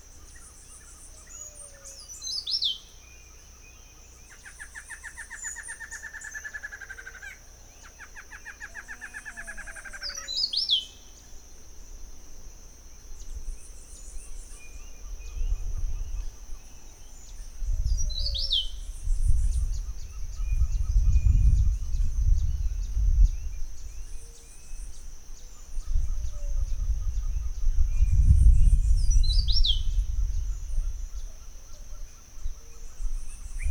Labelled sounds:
Isthmian Wren (Cantorchilus elutus)